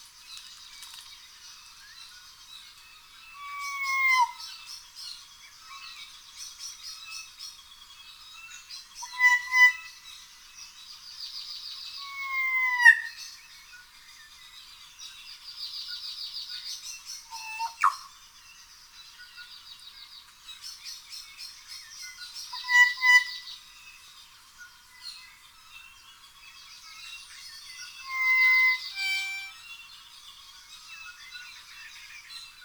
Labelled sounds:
North Island Kokako (Callaeas wilsoni)
- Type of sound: Song